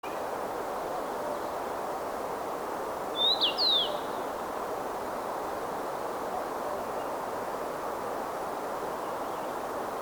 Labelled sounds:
Common Rosefinch (Carpodacus erythrinus)
- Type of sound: song
- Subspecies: grebnitskii
- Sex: male
- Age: adult
- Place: Momskiy Natsional'nyy Ulus, Sakha Republic, Russian Federation
- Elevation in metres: 420
- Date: 2021-06-16 21:30